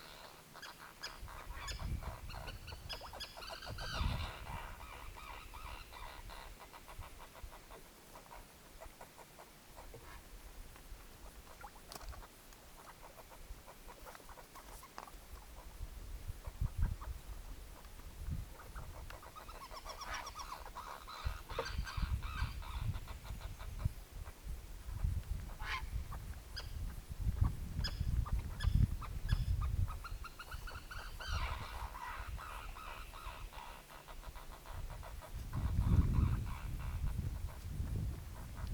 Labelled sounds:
Common Tern (Sterna hirundo)
- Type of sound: call